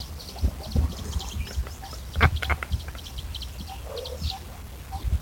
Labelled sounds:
Indian Cormorant (Phalacrocorax fuscicollis)
- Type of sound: call
- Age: adult
- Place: Nallambakkam, Kanchipuram, Tamil Nadu, India
- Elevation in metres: 40
- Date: 2021-01-31 11:00